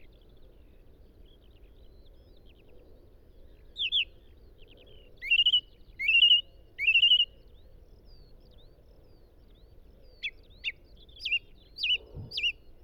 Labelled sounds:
Song Thrush (Turdus philomelos)
- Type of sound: song